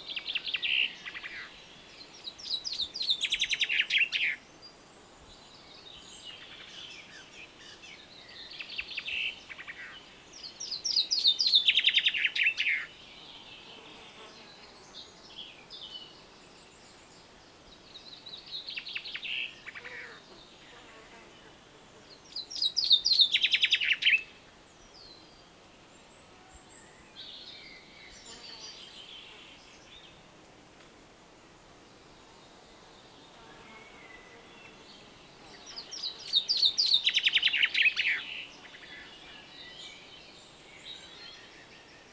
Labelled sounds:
Common Chaffinch (Fringilla coelebs)
- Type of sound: song